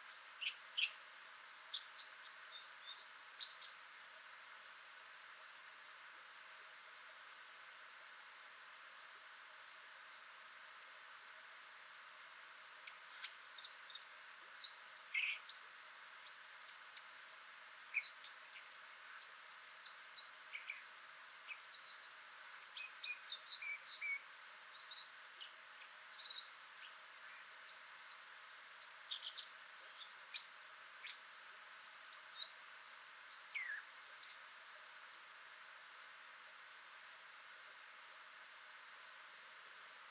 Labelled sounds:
White-throated Dipper (Cinclus cinclus)
- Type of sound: song